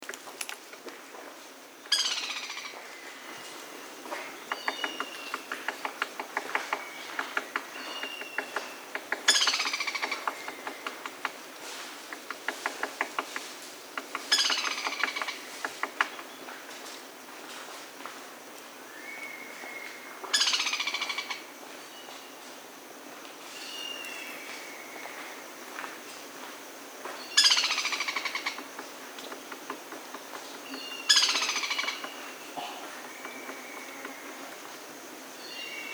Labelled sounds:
White-naped Woodpecker (Chrysocolaptes festivus)
- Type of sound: call
- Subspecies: festivus
- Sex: female
- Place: Melghat Tiger Reserve, Maharashtra, India
- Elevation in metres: 650
- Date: 2013-01-31 06:32
- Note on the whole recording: Calling whilst feeding. Same bird as on XC148764